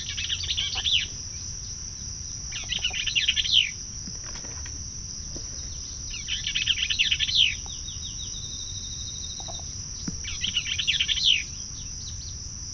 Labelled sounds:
Bell's Vireo (Vireo bellii)
- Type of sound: song